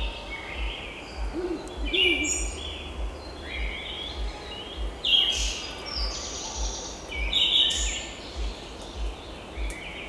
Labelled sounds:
Ural Owl (Strix uralensis)